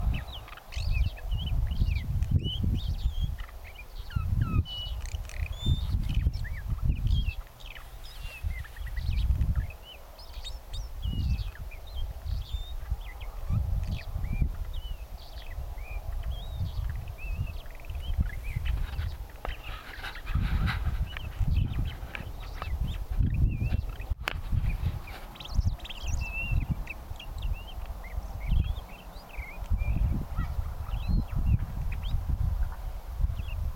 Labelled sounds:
Ant-eating Chat (Myrmecocichla formicivora)
- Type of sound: call
- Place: Waveren near Bultfontein rd, Bloemfontein, Free State, South Africa
- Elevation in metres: 1300
- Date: 2018-07-09 08:00